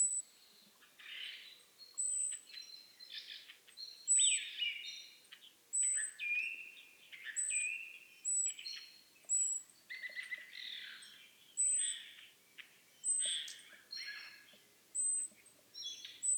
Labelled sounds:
Goldcrest (Regulus regulus)
- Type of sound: call